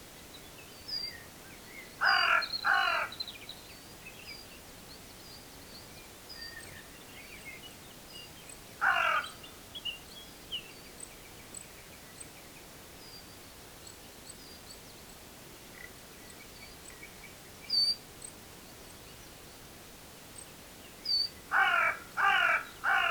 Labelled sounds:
Carrion Crow (Corvus corone)
- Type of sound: call